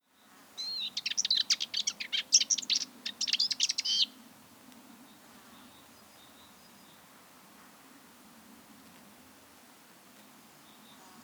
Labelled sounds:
Subalpine Warbler (Sylvia cantillans)
- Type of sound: song
- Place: Bournazel, Tarn, Occitanie, France
- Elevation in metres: 320
- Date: 2017-04-09 17:45